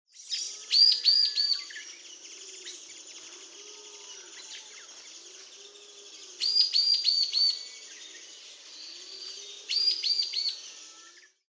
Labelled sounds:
Brown-eared Bulbul (Hypsipetes amaurotis)
- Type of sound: call
- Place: Tairo-Ike, Miyakejima, Japan
- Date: 2015-05-22 6:00